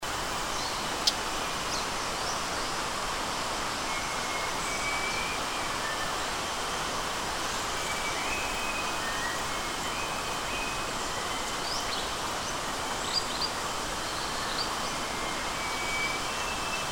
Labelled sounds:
Yellow-eared Spiderhunter (Arachnothera chrysogenys)
- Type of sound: call
- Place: Poring Hot Springs, Sabah, Borneo, Malaysia
- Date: 2009-03-27 07:55